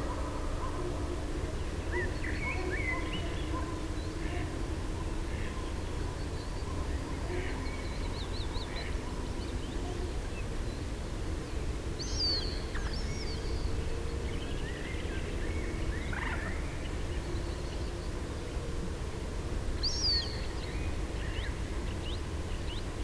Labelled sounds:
Western Marsh Harrier (Circus aeruginosus)